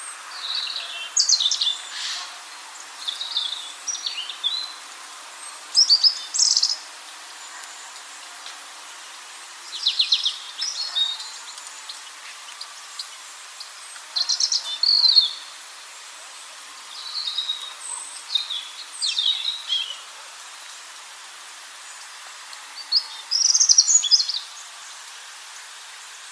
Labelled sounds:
European Robin (Erithacus rubecula)
- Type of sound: song
- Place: Briteiros (Santo Estêvão), Guimarães, Braga, Portugal
- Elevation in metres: 130
- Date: 2022-11-06 15:16